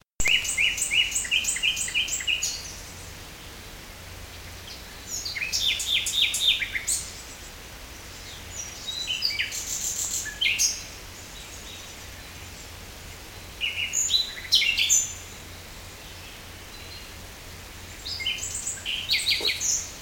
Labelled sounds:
Common Nightingale (Luscinia megarhynchos)
- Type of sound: song
- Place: Dosolo, Provincia di Mantova, Lombardia, Italy
- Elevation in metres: 20
- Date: 2019-05-10 09:30